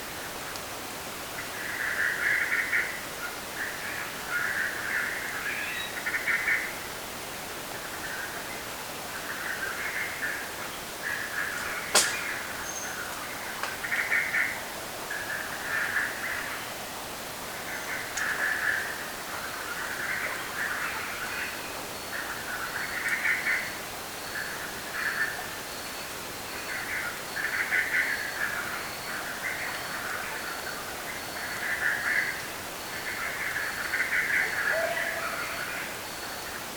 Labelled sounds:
Little Greenbul (Eurillas virens)
- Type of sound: song